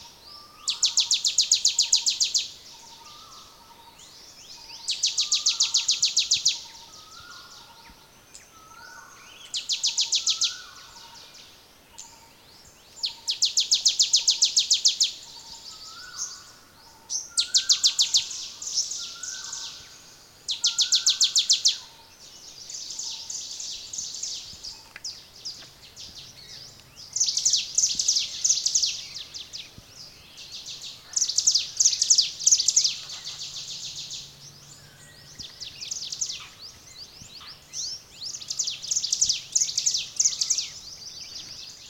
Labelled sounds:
Brown Prinia (Prinia polychroa)
- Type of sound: song
- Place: Sabsadao Station, Thablan National Park, Thailand
- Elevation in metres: 280
- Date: 2014-03-11 07:30